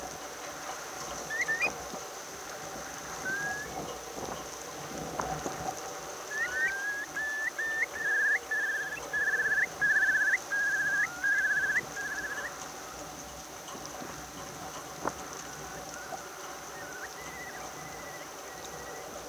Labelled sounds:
Eurasian Curlew (Numenius arquata)
- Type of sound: call
- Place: Tacumshin Lake (East End), County Wexford, Ireland
- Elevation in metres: 0
- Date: 2023-12-30 01:00